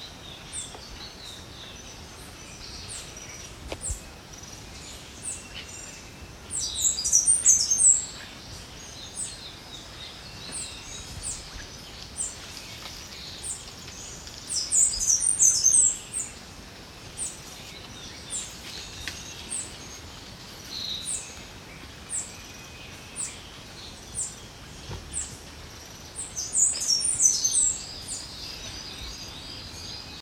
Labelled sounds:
Orange-billed Sparrow (Arremon aurantiirostris)
- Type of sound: song